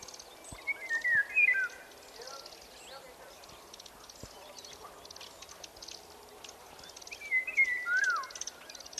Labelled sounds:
Eurasian Golden Oriole (Oriolus oriolus)
- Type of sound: song
- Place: Khar Turan National Park (near Biyārjomand), Shahrud, Semnan, Iran
- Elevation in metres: 1100
- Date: 2019-04-27 11:00